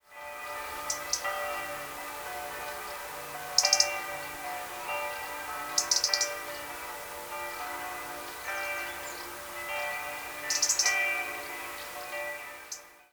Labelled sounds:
European Robin (Erithacus rubecula)
- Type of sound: call
- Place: Gemeinde Schlins (near Schlins), Feldkirch, Vorarlberg, Austria
- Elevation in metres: 500
- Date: 2021-08-08 09:30